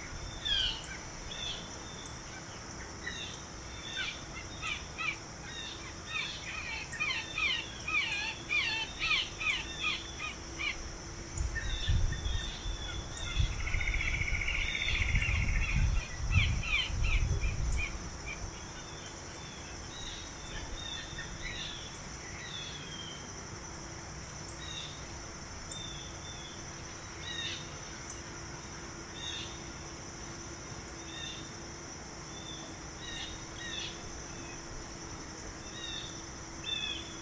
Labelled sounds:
Blue Jay (Cyanocitta cristata)
- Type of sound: alarm call